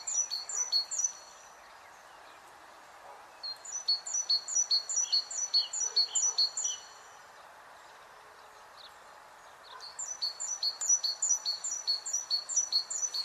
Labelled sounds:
Great Tit (Parus major)
- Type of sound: song